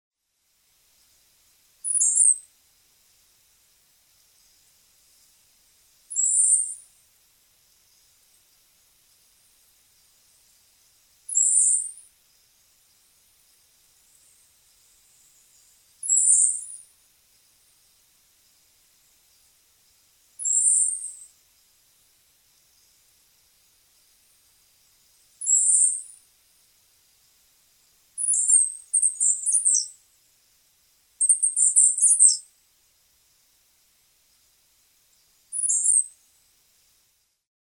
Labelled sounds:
Uniform Finch (Haplospiza unicolor)
- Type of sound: song
- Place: Parque Provincial Uruguai (Ruta 19), Misiones, Argentina
- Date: 2003-03-21